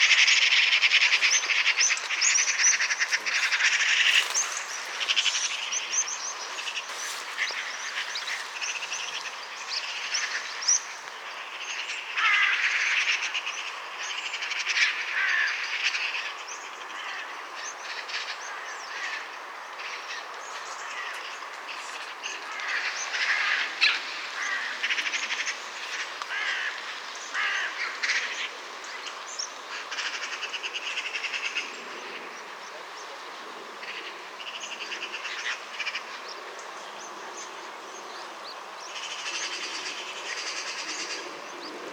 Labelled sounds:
Eurasian Magpie (Pica pica)